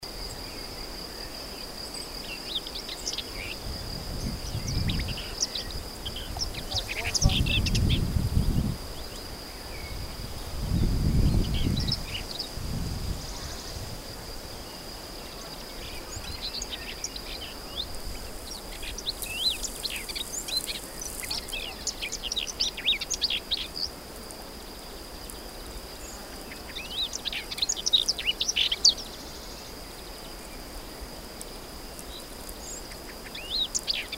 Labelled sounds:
Common Whitethroat (Curruca communis)
- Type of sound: song
- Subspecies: communis
- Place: Domaine du Rey, Lignairolles, France
- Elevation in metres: 300
- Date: 2011-05-09
- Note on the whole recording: Possible immitation of Western Bonelli's Call here at the start of the song phrase